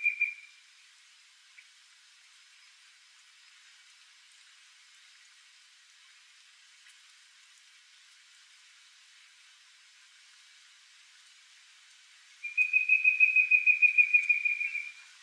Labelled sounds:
Western Fire-eye (Pyriglena maura)
- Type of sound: song